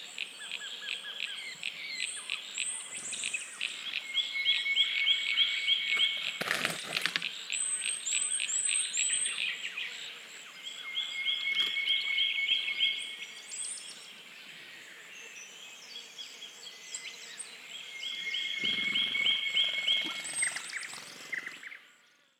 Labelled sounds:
Spotted Quail-thrush (Cinclosoma punctatum)